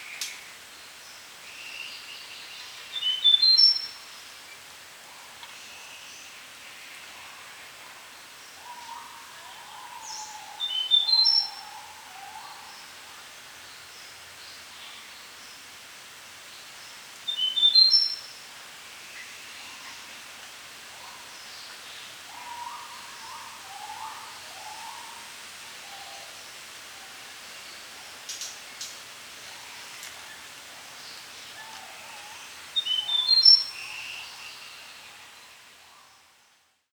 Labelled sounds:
Yellow-bellied Warbler (Abroscopus superciliaris)
- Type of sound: song